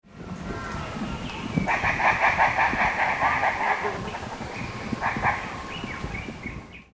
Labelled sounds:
Schalow's Turaco (Tauraco schalowi)
- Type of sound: alarm call
- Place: Nykaweri Forest, Narok County, Kenya
- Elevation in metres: 1800
- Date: 2017-03-24 11:30